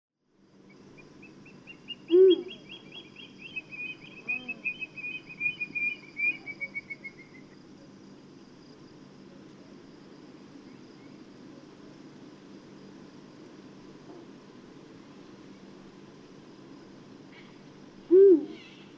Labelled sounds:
Greyish Eagle-Owl (Bubo cinerascens)
- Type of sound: song
- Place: Mole National Park, Ghana
- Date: 2022-03-19 05:00